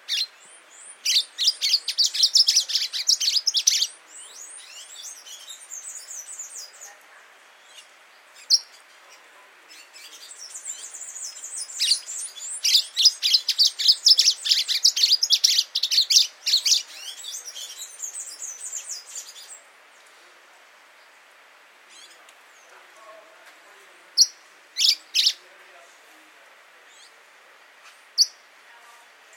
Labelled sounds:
Orange-fronted Yellow Finch (Sicalis columbiana)